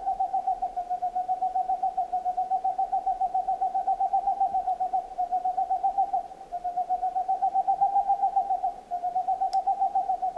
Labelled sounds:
Boreal Owl (Aegolius funereus)